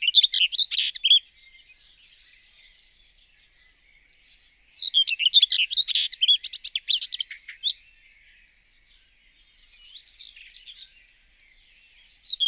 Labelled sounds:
Common Whitethroat (Curruca communis)